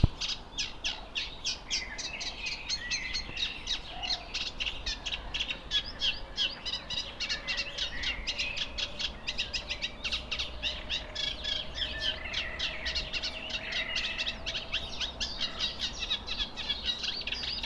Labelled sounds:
Eurasian Reed Warbler (Acrocephalus scirpaceus)
- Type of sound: song
- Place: Berlin, Berlin, Germany
- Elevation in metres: 30
- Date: 2017-05-09 05:30